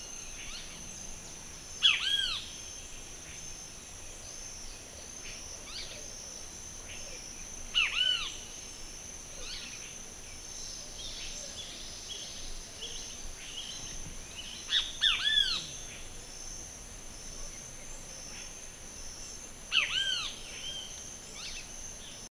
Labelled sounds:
Great Kiskadee (Pitangus sulphuratus)
- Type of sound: song